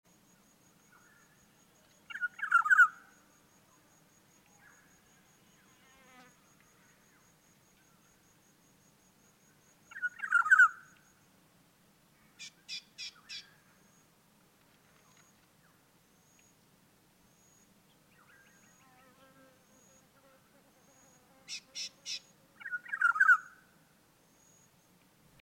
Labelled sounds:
Olive-backed Oriole (Oriolus sagittatus)
- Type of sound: call
- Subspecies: affinis
- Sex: male
- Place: Broome Bird Observatory, Western Australia, Australia
- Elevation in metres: 20
- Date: 2018-08-13 17:00